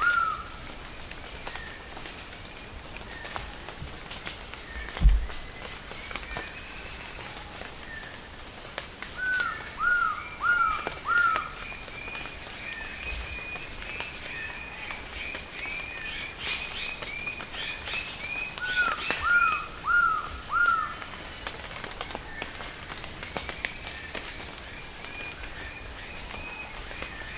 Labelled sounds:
Black-tailed Trogon (Trogon melanurus)
- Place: PNN Chiribiquete, cunaré- Amú, Colombia
- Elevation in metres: 350
- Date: 2001-01-02